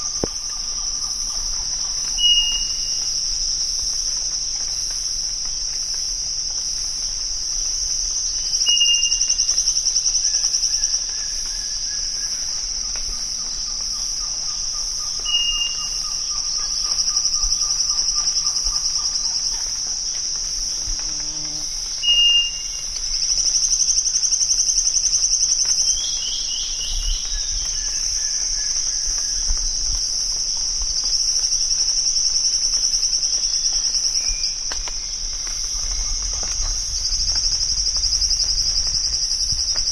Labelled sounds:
Southern Nightingale-Wren (Microcerculus marginatus)
- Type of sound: song